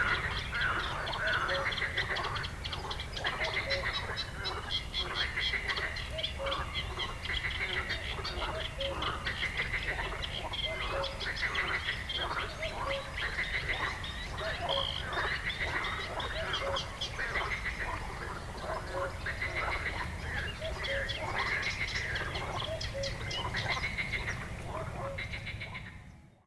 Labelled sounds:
Eurasian Reed Warbler (Acrocephalus scirpaceus)
- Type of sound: song